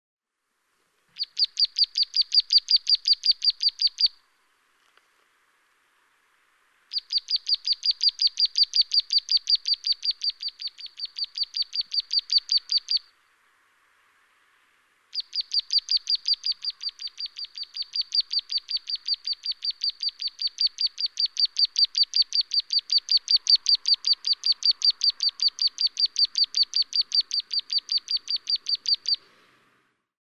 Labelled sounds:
Karoo Prinia (Prinia maculosa)
- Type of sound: song
- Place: Bain's Kloof, Wellington, Western Cape, South Africa
- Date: 2017-09-17 14:30